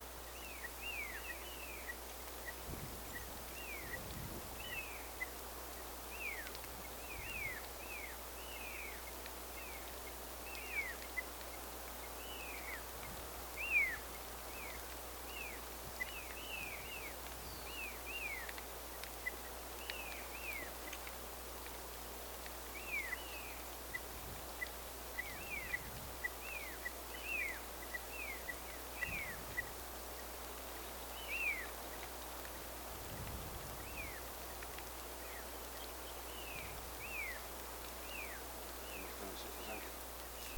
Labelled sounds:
Ocellated Tapaculo (Acropternis orthonyx)
- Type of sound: song
- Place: Finca el Vergel, Vereda Toche, limite entre Cajamarca y Salento entre Quindio y Tolima, Colombia
- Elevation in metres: 3600
- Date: 2008-05-02 06:20
- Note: Ref OHM025A 0339. Tres individuos en borde de bosque. 60m del Mic. Bosque altoandino. Vocalización Natural. Camino hacia la Primavera. Grabaciones realizadas en compañía de Diego Duque Montoya